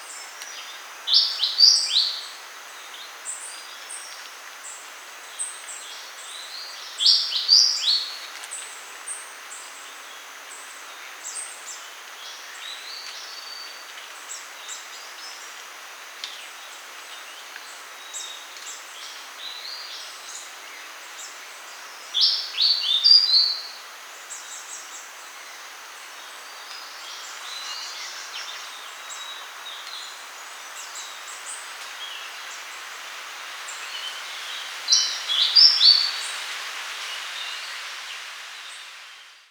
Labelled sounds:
Citrine Canary-flycatcher (Culicicapa helianthea)
- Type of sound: song